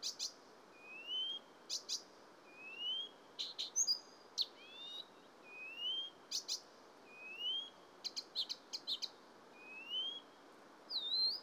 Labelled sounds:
Blyth's Reed Warbler (Acrocephalus dumetorum)
- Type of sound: song